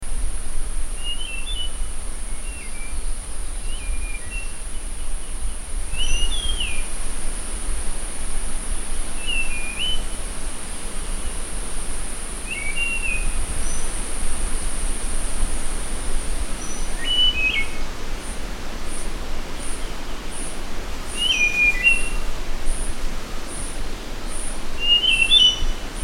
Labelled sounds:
Blue-fronted Robin (Cinclidium frontale)
- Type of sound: song
- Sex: male
- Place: Eaglenest Wildlife Sanctuary, Arunachal Pradesh, India
- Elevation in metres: 2000
- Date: 2012-04-25 11:00
- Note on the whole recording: Came very close in response to playback but very hard to see...keeps very close to the ground or on the ground, even when singing